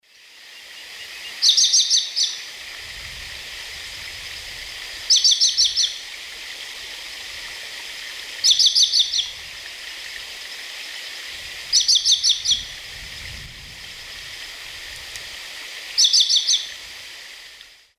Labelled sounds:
Chiguanco Thrush (Turdus chiguanco)
- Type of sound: call
- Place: Loja: near Catamayo, Ecuador
- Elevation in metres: 1800